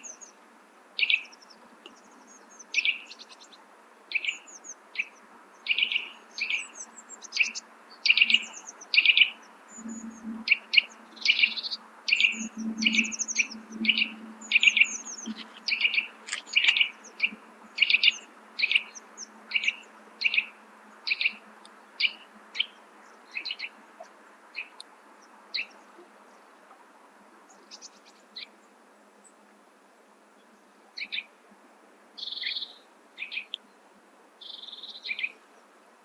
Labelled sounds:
Eurasian Nuthatch (Sitta europaea)
- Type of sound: alarm call